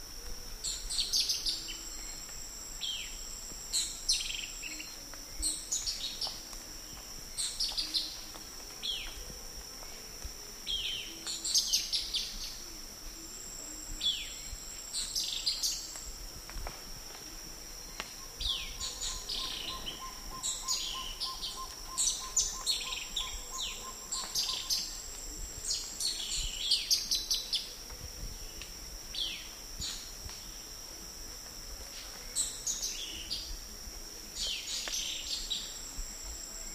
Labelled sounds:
Golden-headed Manakin (Ceratopipra erythrocephala)
- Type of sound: call